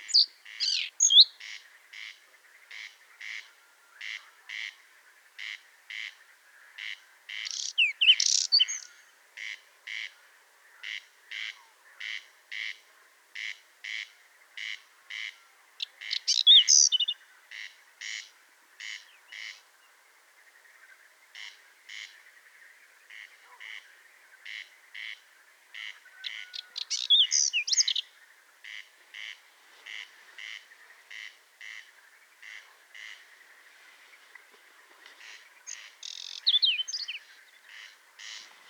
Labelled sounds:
Whinchat (Saxicola rubetra)
- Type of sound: song